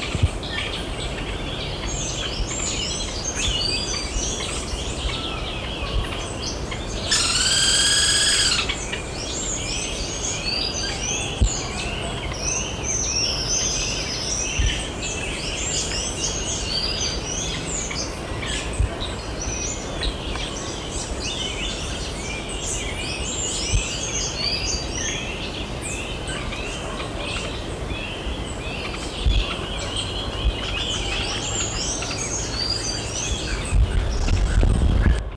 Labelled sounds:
Sepia-capped Flycatcher (Leptopogon amaurocephalus)